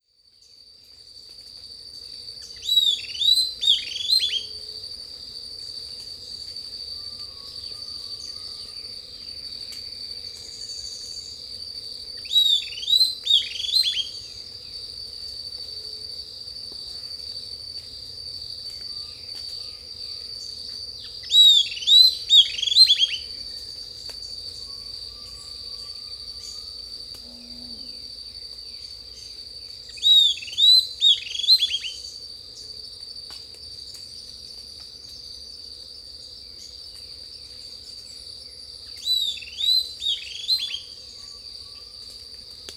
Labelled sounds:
Southern Antpipit (Corythopis delalandi)
- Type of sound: song
- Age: adult
- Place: Brasilia, Federal District, Brazil
- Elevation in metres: 900
- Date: 2023-10-08 06:30
- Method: in the hand